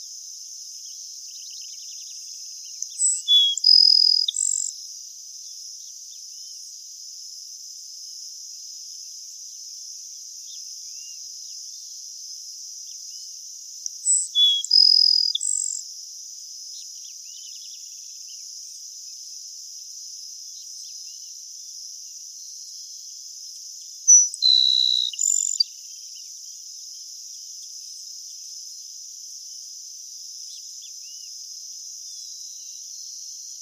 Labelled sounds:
Grassland Sparrow (Ammodramus humeralis)
- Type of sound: song